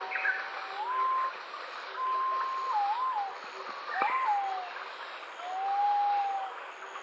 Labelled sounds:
White-bellied Green Pigeon (Treron sieboldii)
- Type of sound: song
- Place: Erimo-chō, Hokkaidō, Japan
- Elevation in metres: 50
- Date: 2015-07-04 09:00
- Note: Volume is very low as the bird was far away from the path